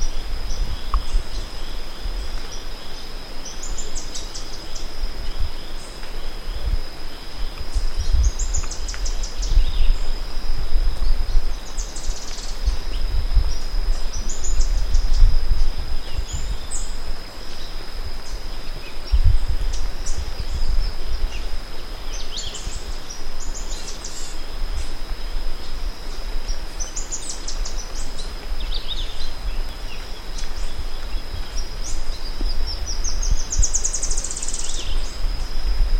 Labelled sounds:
Ash-winged Antwren (Euchrepomis spodioptila)
- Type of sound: song